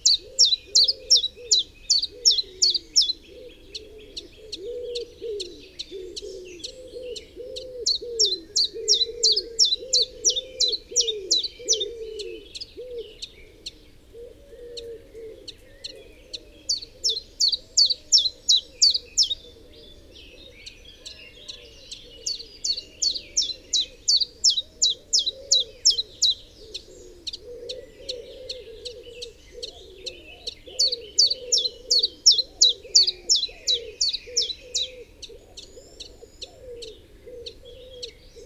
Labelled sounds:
Common Chiffchaff (Phylloscopus collybita)
- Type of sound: song